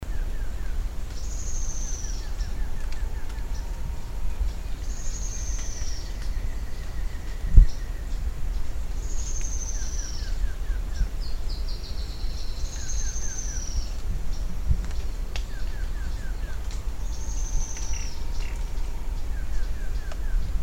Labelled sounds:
Pallid Spinetail (Cranioleuca pallida)
- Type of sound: song
- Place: Serra do Mar State Park. Curucutú, Brazil
- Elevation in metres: 800
- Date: 2010-11-12 05:30
- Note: FNJV 30230